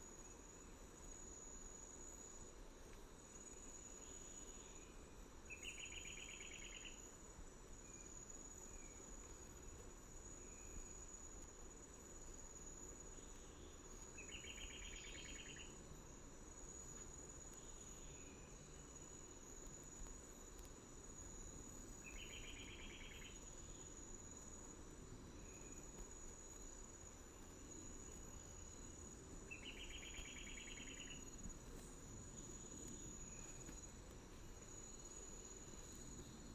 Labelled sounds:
Dusky Antbird (Cercomacroides tyrannina)
- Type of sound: song